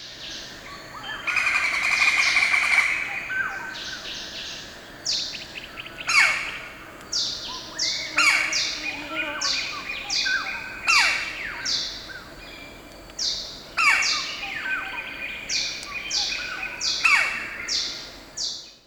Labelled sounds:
White-bellied Woodpecker (Dryocopus javensis)
- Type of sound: call, song
- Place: Huai Kha Khaeng Wildlife Sanctuary, Mae Poen District, Nakhon Sawan, Thailand
- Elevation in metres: 220
- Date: 2014-07-23 09:00